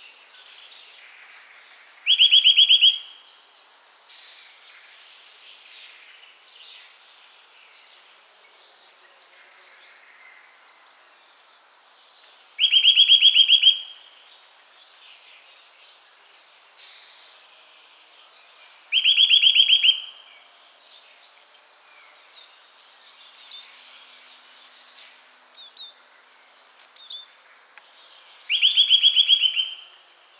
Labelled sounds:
Eurasian Nuthatch (Sitta europaea)
- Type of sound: song